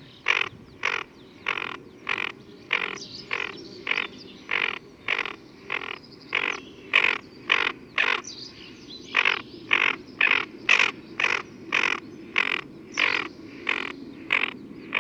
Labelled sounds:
Tufted Duck (Aythya fuligula)